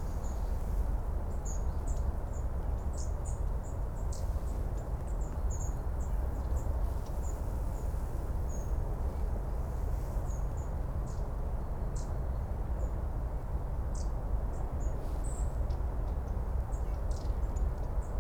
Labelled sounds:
Long-tailed Tit (Aegithalos caudatus)
- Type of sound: call